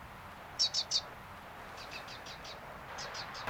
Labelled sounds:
Sardinian Warbler (Curruca melanocephala)
- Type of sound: call
- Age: adult
- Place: Arrondissement de Grasse (near Cannes), Alpes-Maritimes, Provence-Alpes-Côte d'Azur, France
- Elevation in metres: 10
- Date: 2022-04-09 11:00